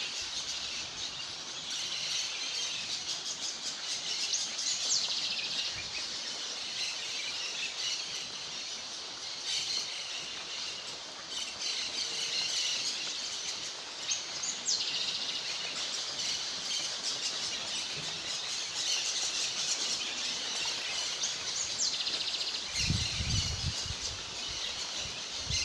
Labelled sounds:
Orange-chinned Parakeet (Brotogeris jugularis)
- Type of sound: song